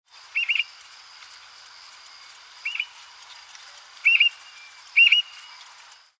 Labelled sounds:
Eurasian Stone-curlew (Burhinus oedicnemus)
- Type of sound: flight call
- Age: adult
- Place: Pag (near Kolan), Općina Pag, Zadarska županija, Croatia
- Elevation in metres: 110
- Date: 2021-08-16 06:00